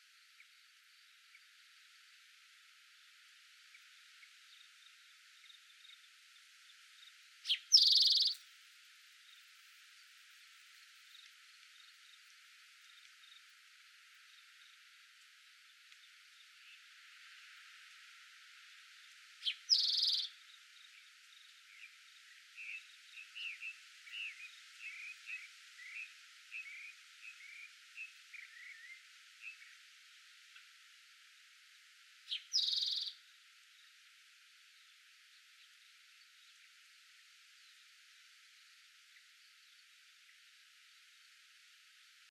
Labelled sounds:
Spotted Towhee (Pipilo maculatus)
- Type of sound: song